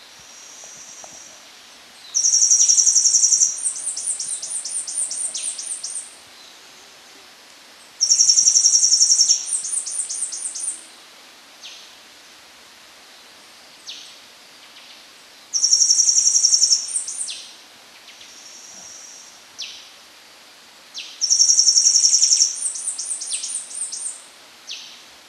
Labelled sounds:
Temminck's Seedeater (Sporophila falcirostris)
- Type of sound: song